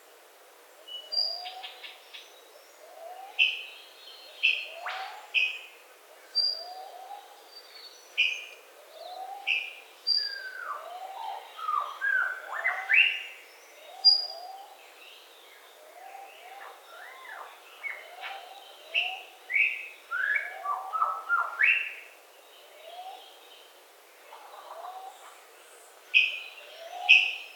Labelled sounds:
Albert's Lyrebird (Menura alberti)
- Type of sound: song